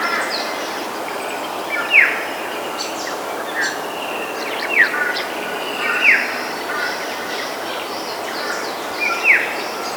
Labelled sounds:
Australasian Figbird (Sphecotheres vieilloti)
- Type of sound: call
- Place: Maroochy Wetlands, Bli Bli, Queensland, Australia
- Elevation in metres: 10
- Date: 2015-07-07 08:27